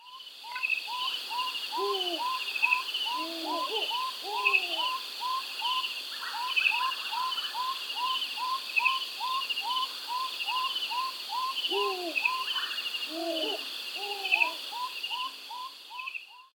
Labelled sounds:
Fiery-necked Nightjar (Caprimulgus pectoralis)
- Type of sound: call, crickets, frogs
- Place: City of Matlosana (near Klerksdorp), Southern DC, North West, South Africa
- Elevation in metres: 1400
- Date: 2022-01-15 04:30